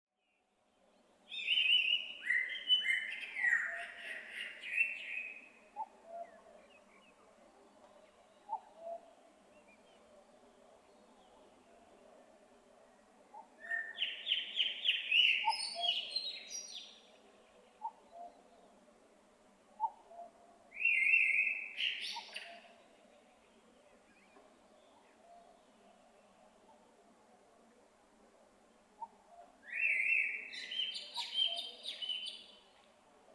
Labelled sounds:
Common Cuckoo (Cuculus canorus)
- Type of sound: dawn song, song
- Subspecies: canorus
- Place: Tianlin Community, Shanghai, China
- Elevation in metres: 10
- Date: 2022-05-12 03:30